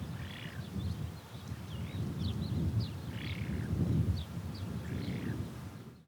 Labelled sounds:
Eurasian Spoonbill (Platalea leucorodia)
- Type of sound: call
- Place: Sapal da Aldeia Nova, Vila Real de Santo António, Faro District, Portugal
- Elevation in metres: 0
- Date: 2022-06-18 08:46